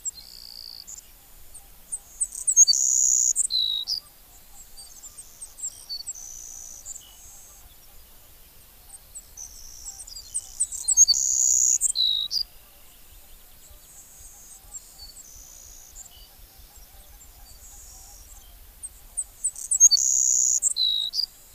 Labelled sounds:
Savannah Sparrow (Passerculus sandwichensis)
- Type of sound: song